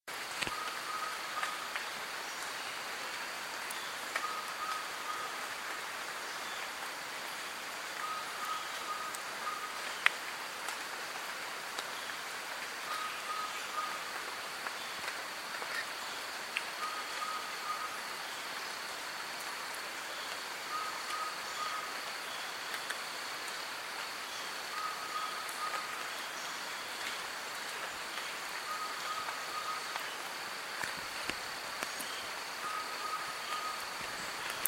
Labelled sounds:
Subtropical Pygmy Owl (Glaucidium parkeri)
- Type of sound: song
- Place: Sector La Zarza, Cordillera del Cóndor (Zamora Chinchipe), Ecuador
- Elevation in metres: 1530
- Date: 2015-05-09 08:00
- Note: In big subtropical forest. Stayed high all the time. This recording was made after about 40 minutes of plyaback/listening to it. It mostly had a four-note call which can be heard once on this recording. Was mobbed by a flock of small birds that included at least Slate-throated Whitestart. Recording is made road-side and it was a lifer!